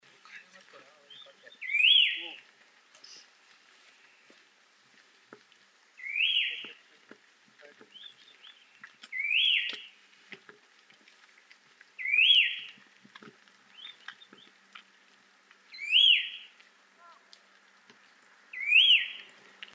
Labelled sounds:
Chestnut-crowned Laughingthrush (Trochalopteron erythrocephalum)
- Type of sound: song
- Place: Zuluk, East Sikkim, Sikkim, India
- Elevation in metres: 2800
- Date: 2019-04-17 06:00